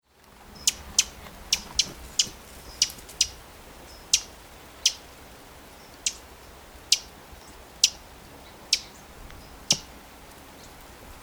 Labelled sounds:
Sooty Fox Sparrow (Passerella unalaschcensis)
- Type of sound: call
- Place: Valle Vista Staging Area, Moraga, Contra Costa County, California, United States
- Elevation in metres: 140
- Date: 2020-10-20 12:00
- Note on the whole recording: About 50 ft. from me, then flew closer. High pass filer used